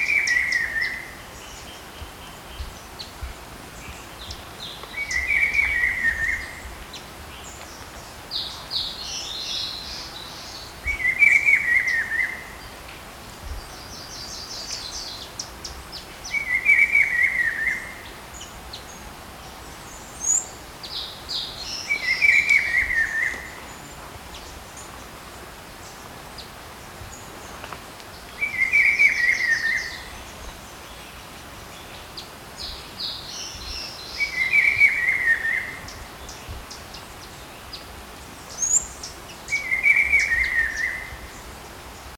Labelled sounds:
Black-billed Peppershrike (Cyclarhis nigrirostris)
- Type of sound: song